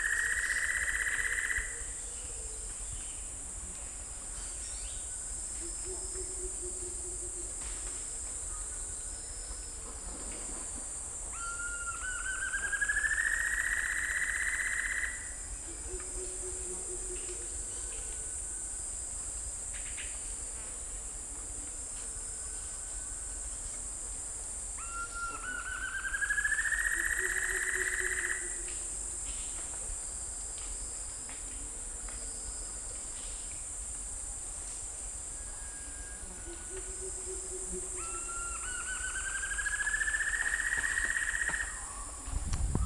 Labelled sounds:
Common Paradise Kingfisher (Tanysiptera galatea)
- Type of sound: song